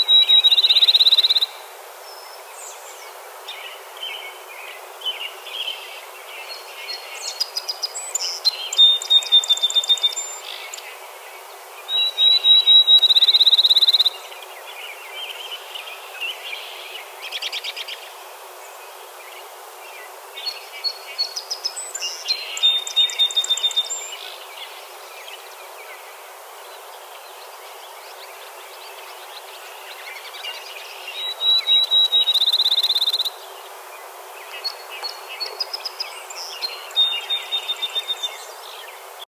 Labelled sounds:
Field Sparrow (Spizella pusilla)
- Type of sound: song